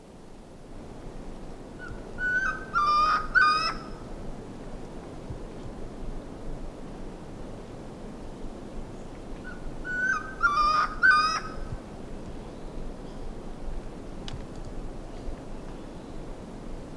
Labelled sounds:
Chestnut-crowned Antpitta (Grallaria ruficapilla)
- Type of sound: song
- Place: Huila, San Agustín, Reserva Los Yalcones, Cerca a la casa de la Reserva, Colombia
- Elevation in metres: 2500
- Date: 2004-08-18 7:39